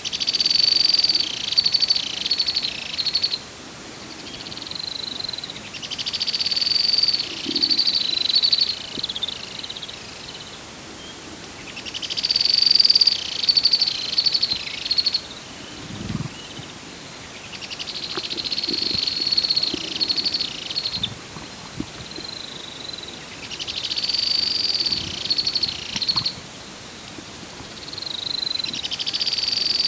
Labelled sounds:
Rusty-vented Canastero (Asthenes dorbignyi)
- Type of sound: dawnsong